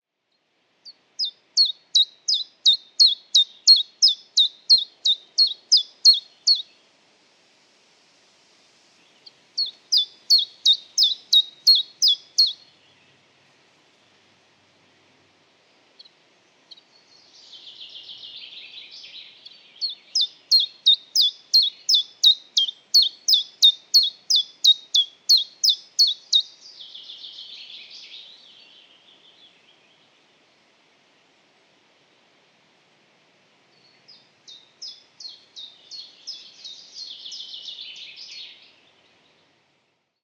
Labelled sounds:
Common Chiffchaff (Phylloscopus collybita)
- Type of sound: song
- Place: Baggböle, Umeå, Västerbottens län, Sweden
- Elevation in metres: 10
- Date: 2023-05-30 07:00